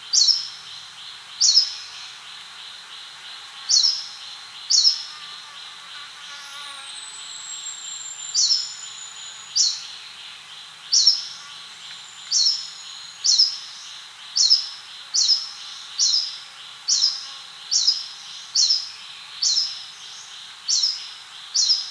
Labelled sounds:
Hume's Leaf Warbler (Phylloscopus humei)
- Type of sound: call